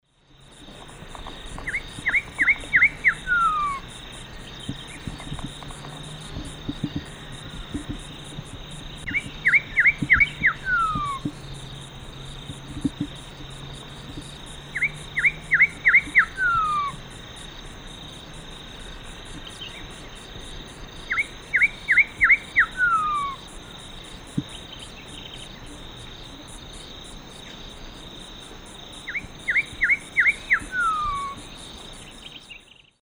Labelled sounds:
Blue-grey Saltator (Saltator coerulescens)
- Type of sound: song
- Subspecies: azarae
- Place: Zamora-Chinchipe: El Chorro area, SE of Zumba, Ecuador
- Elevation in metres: 1050